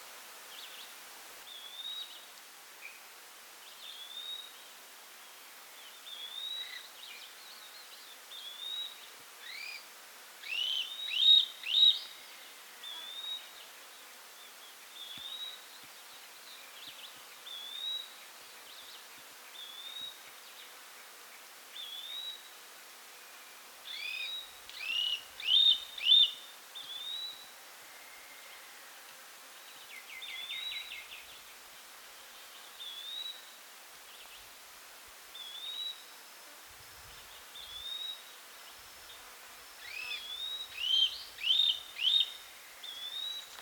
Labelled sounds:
Eastern Wood Pewee (Contopus virens)
- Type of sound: call
- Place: Franz Tamayo, La Paz Department, Bolivia
- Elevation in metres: 750
- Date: 2021-12-03 10:12
- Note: in background unknown to me